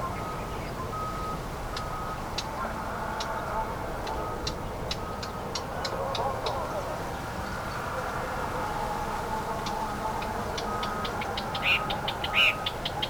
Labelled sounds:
Thick-billed Warbler (Arundinax aedon)
- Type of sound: song